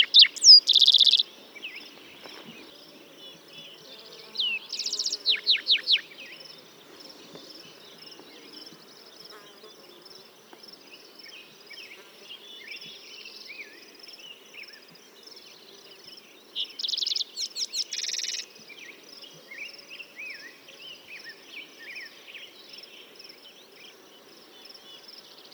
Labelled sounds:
Green-tailed Towhee (Pipilo chlorurus)
- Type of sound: song